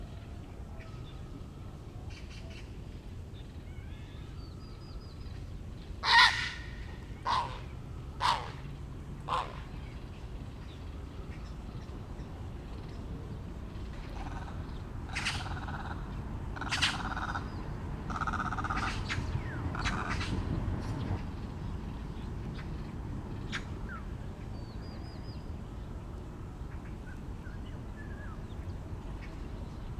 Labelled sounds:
Grey Heron (Ardea cinerea)
- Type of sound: call, flight call
- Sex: male
- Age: adult
- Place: Beijing, 'Sand River' 北京沙河, China
- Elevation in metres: 50
- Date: 2021-06-26 8:00
- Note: with Sound Devices 833/ Schoeps Parabolic Dish The Noise is coming from the high-way and Metro Station near the river. And almost 20min there will be a flight